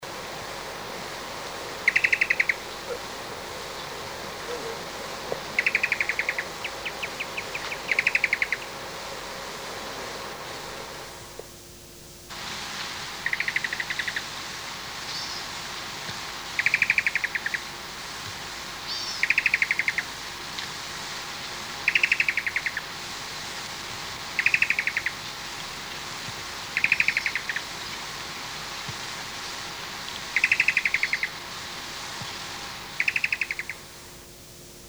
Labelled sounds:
Elegant Crescentchest (Melanopareia elegans)
- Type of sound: alarm call
- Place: Lambayeque: near Puerto Etén, Peru
- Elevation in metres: 5
- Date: 1983-08-28